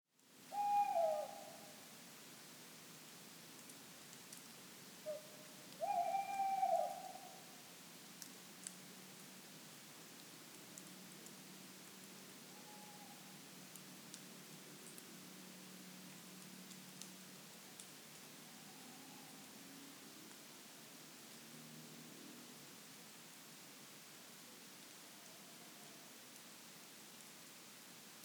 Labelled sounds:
Tawny Owl (Strix aluco)
- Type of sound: song
- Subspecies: willkonskii
- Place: Darkesh, Maneh Va Samalqan, North Khorasan Province, Iran
- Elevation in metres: 1600
- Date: 2022-04-29 21:05